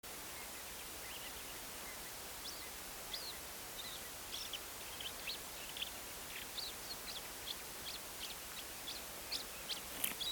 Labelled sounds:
Red-tailed Shrike (Lanius phoenicuroides)
- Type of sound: song
- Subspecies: karelini
- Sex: male
- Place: Yrgyz District, Aktobe, Kazakhstan
- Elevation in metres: 120
- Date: 2014-05-17 08:30